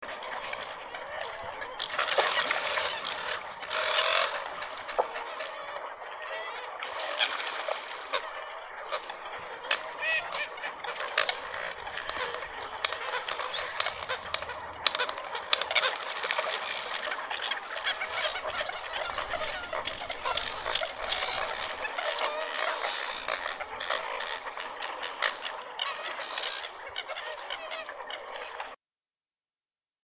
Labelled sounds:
American Coot (Fulica americana)
- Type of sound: call
- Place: Viera Wetlands, Florida, United States
- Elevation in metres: 4
- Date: 2006-11-18 16:00
- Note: calls of a large flock